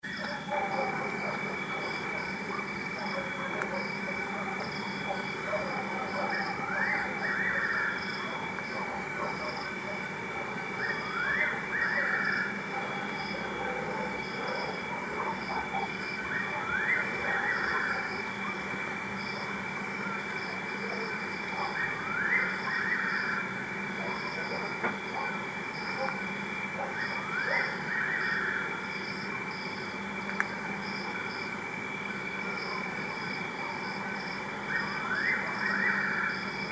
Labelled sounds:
Fiery-necked Nightjar (Caprimulgus pectoralis)
- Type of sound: call, song
- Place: Lusaka, Lusaka, Lusaka Province, Zambia
- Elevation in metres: 1300
- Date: 2019-10-13 03:00